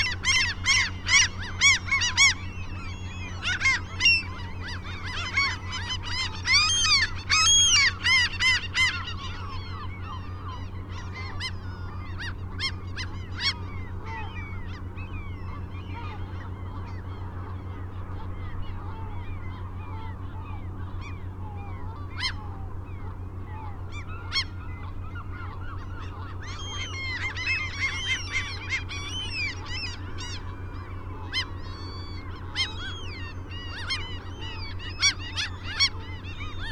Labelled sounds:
Common Gull (Larus canus)